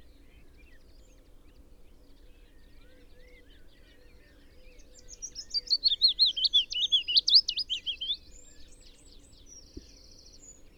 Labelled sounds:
Willow Warbler (Phylloscopus trochilus)
- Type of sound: song